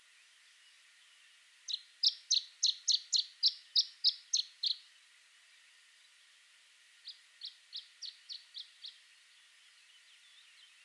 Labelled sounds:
Canary Islands Chiffchaff (Phylloscopus canariensis)
- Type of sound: song
- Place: Isla de la Palma (near Tijarafe), Santa Cruz de Tenerife, Canary Islands, Spain
- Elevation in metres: 700
- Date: 2013-02-17 09:00